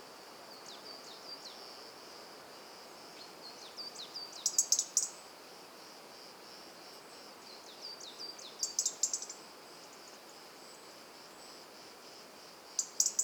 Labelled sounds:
European Robin (Erithacus rubecula)
- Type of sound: call